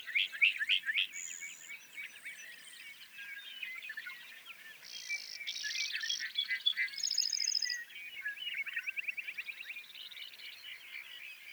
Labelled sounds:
Lark Bunting (Calamospiza melanocorys)